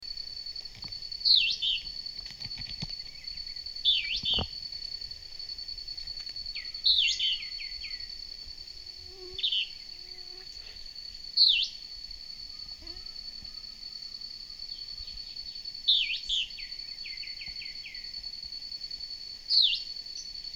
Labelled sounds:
Greenish Elaenia (Myiopagis viridicata)
- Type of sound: song, morning song
- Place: Três Lagoas, Mato Grosso do Sul, Brazil
- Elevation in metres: 320
- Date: 2012-02-15 06:30